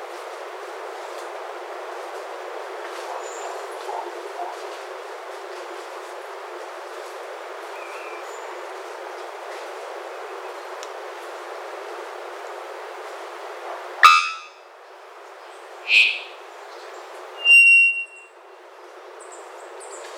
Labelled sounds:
Three-wattled Bellbird (Procnias tricarunculatus)
- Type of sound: song